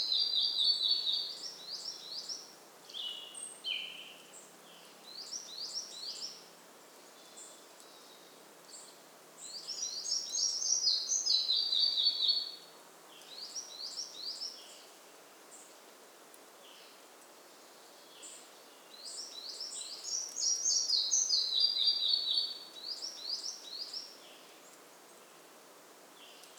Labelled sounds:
Red-breasted Flycatcher (Ficedula parva)
- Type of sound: song